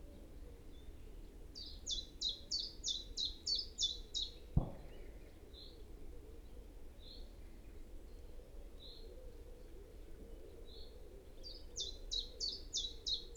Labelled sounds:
Common Chiffchaff (Phylloscopus collybita)
- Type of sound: song